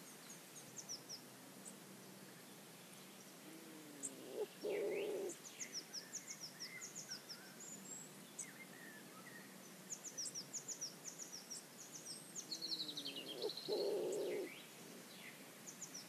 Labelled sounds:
Common Wood Pigeon (Columba palumbus)